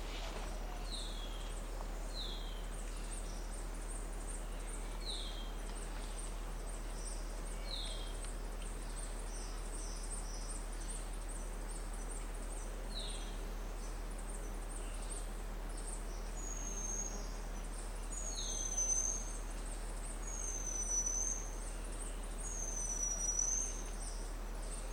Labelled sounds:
Andean Laniisoma (Laniisoma buckleyi)